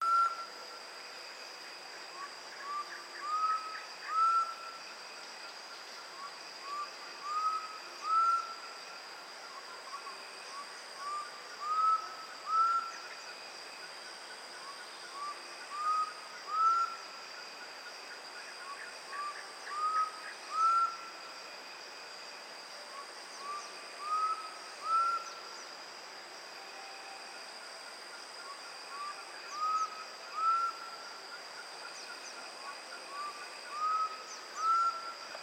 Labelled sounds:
Black Cuckoo (Cuculus clamosus)
- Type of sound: song
- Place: Ankasa, Ghana
- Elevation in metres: 70
- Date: 2023-01-04 07:00